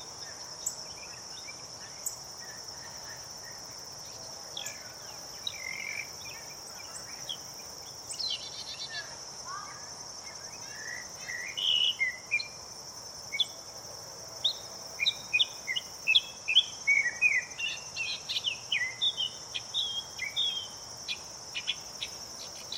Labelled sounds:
Northern Mockingbird (Mimus polyglottos)
- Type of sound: song